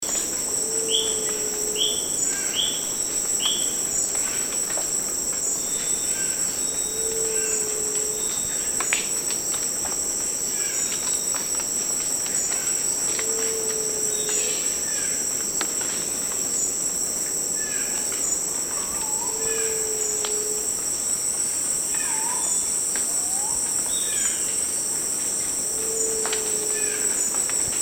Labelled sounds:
Grey-chested Dove (Leptotila cassinii)
- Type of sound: song
- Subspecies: cassinii
- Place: El Valle-Utría National Park Trail, Colombia
- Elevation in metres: 20
- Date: 2013-06-13 17:17
- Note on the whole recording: I didn't see the bird in this recording, but I saw them elsewhere in this area